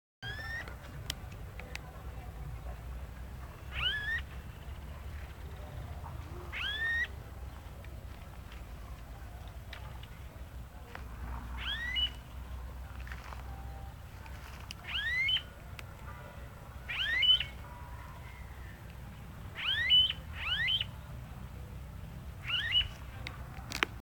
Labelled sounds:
Smooth-billed Ani (Crotophaga ani)
- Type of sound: alarm call
- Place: Riacho do Olho Dagua Mago-Pão de Açúcar-Alagoas-Brasil, Brazil
- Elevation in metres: 100
- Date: 2012-04-15 07:05